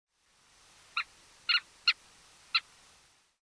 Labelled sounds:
South American Tern (Sterna hirundinacea)
- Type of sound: call
- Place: Alrededores Bahia Los Cauquenes, Ushuaia, Tierra del Fuego, Arg., Argentina
- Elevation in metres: 0